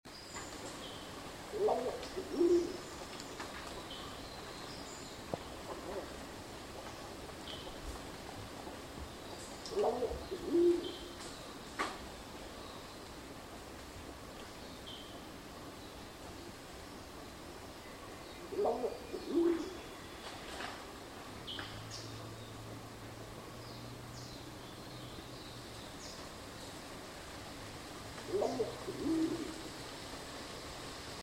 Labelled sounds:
Wompoo Fruit Dove (Ptilinopus magnificus)
- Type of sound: call
- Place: Cassowary House, Kuranda, Queensland, Australia
- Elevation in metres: 360
- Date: 2014-12-31 08:00
- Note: Presumably subspecies keri here